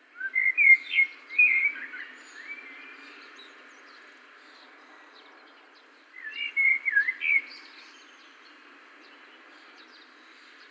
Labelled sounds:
Common Blackbird (Turdus merula)